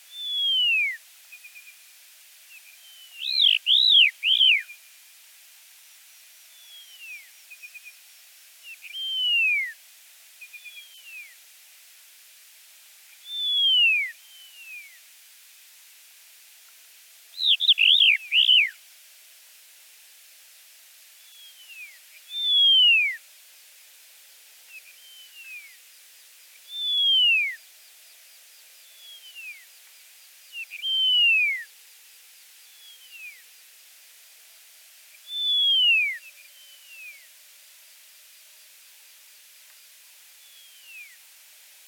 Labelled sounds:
Karoo Long-billed Lark (Certhilauda subcoronata)
- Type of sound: song